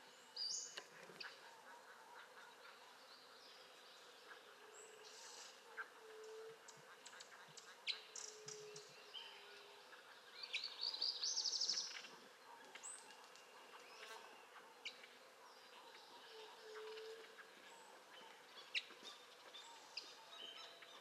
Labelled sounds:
Pacific-slope Flycatcher (Empidonax difficilis)
- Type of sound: call